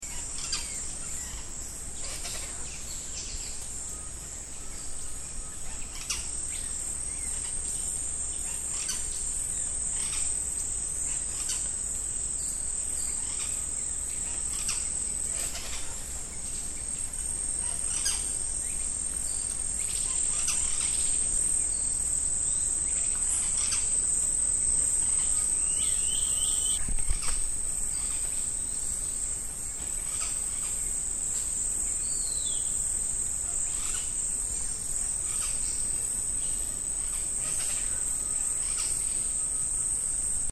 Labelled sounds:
Squirrel Cuckoo (Piaya cayana)
- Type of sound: call
- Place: Orellana, Ecuador
- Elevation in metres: 240
- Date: 2012-12-21 13:00